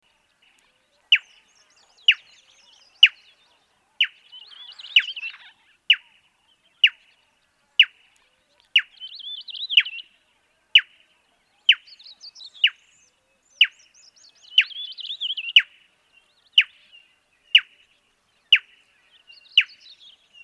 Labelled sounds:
Grey Wren-Warbler (Calamonastes simplex)
- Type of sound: call
- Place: Awash National Park, Ethiopia
- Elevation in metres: 1000
- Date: 2014-12-25 10:10
- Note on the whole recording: calls from a bird perched hidden near the top of a tall bush, possibly reacting to playback of Pearl-spotted Owlet